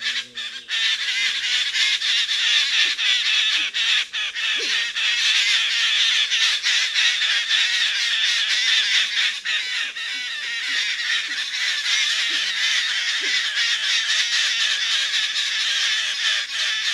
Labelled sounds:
San Blas Jay (Cyanocorax sanblasianus)
- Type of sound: call